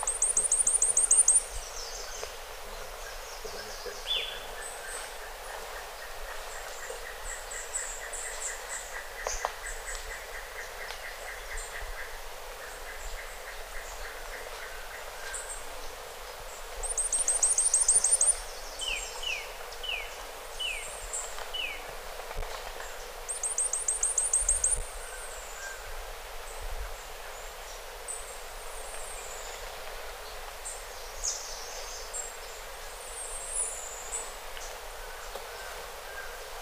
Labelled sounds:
Fawn-breasted Tanager (Pipraeidea melanonota)
- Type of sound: song